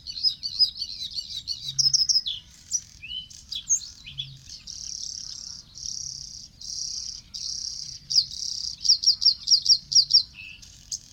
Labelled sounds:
Bluethroat (Luscinia svecica)
- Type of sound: song